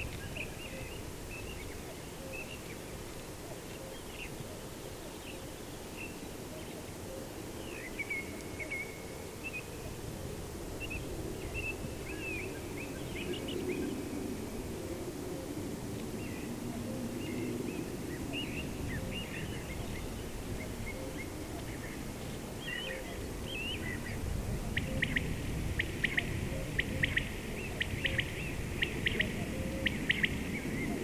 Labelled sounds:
Common Quail (Coturnix coturnix)
- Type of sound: song